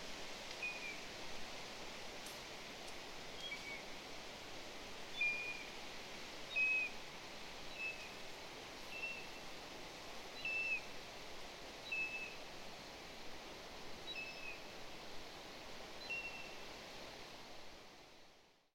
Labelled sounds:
Short-toed Snake Eagle (Circaetus gallicus)
- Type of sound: call